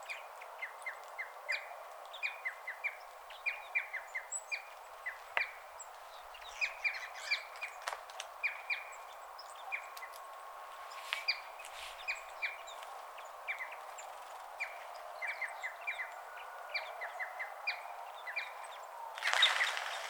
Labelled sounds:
Red Crossbill (Loxia curvirostra)